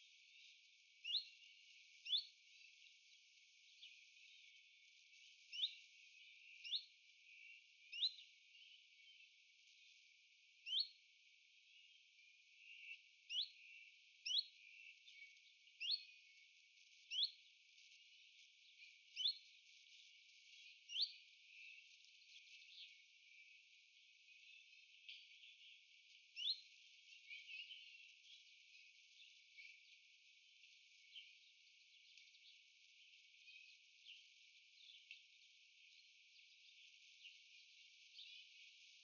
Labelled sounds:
Common Chiffchaff (Phylloscopus collybita)